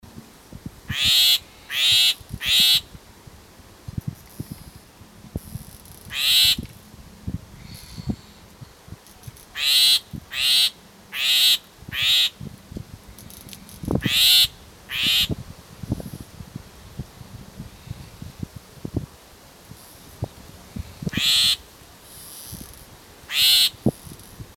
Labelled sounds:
Great Grey Shrike (Lanius excubitor)
- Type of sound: alarm call
- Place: Nemanskiy Rayon, Kaliningradskaya oblast', Russian Federation
- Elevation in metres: 20
- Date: 2019-05-23 15:30